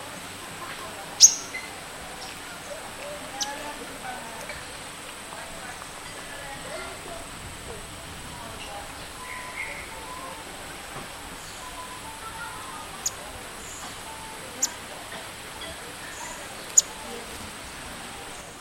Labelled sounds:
Brown-throated Sunbird (Anthreptes malacensis)
- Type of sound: call
- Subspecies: bornensis
- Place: Sepilok Forest Edge Resort, Sepilok, Sabah, Borneo, Malaysia
- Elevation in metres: 20
- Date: 2013-08-18 13:00